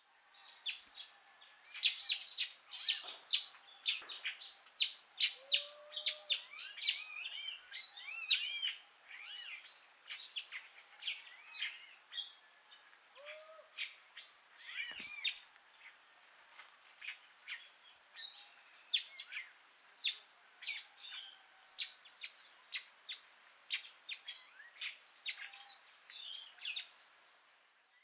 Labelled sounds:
Village Weaver (Ploceus cucullatus)
- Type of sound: call
- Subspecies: cucullatus
- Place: Réserve Naturelle Communautaire de Dindefelo, Kédougou, Senegal
- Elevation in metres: 240
- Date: 2018-02-26 15:00